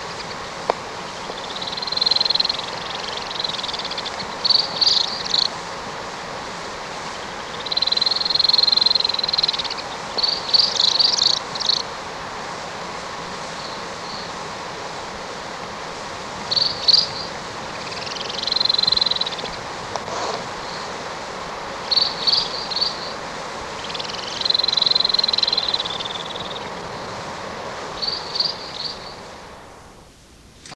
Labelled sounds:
Streak-throated Canastero (Asthenes humilis)